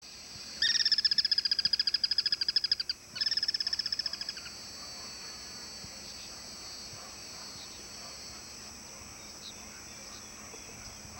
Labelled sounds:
Guira Cuckoo (Guira guira)
- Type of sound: call
- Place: Near Arroio Pelotas - Pelotas, Rio Grande do Sul, Brazil
- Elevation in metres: 0
- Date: 2008-02-23 08:40